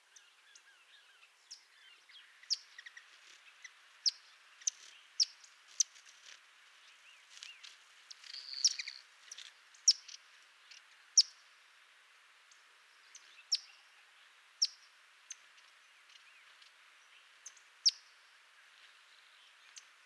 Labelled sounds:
Rivoli's Hummingbird (Eugenes fulgens)
- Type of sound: call